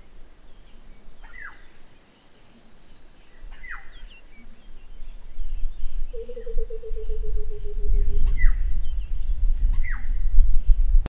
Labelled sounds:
Black-headed Oriole (Oriolus larvatus)
- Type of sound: song